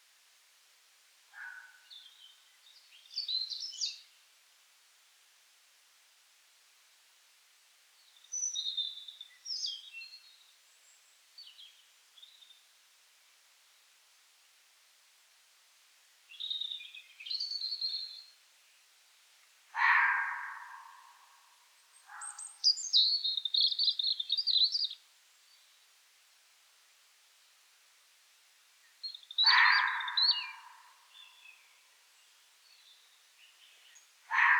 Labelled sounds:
European Robin (Erithacus rubecula)
- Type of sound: song